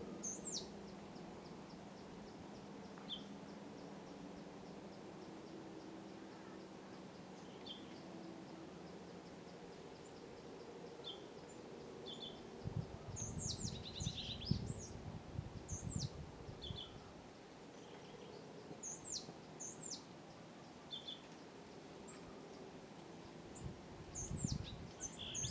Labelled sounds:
Yellow-throated Euphonia (Euphonia hirundinacea)
- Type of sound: call, imitation, song, subsong
- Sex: female, male
- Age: adult
- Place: Alto Barrantes, Calle Varela, San Ramón, Provincia de Alajuela, Costa Rica
- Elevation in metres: 1200
- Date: 2020-02-26 10:30
- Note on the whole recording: Maybe immitating a Volatinia jacarina